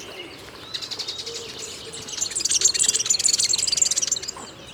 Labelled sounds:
Tacazze Sunbird (Nectarinia tacazze)
- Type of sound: song
- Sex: male
- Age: adult
- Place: Addis Ababa, Ethiopia
- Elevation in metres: 2300
- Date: 2023-05-04 09:30